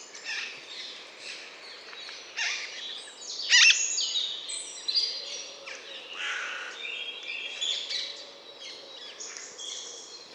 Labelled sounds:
Alexandrine Parakeet (Psittacula eupatria)
- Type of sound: call, "gull-billed tern-like" calls
- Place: Antony, Hauts-de-Seine, Île-de-France, France
- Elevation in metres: 60
- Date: 2021-03-14 07:30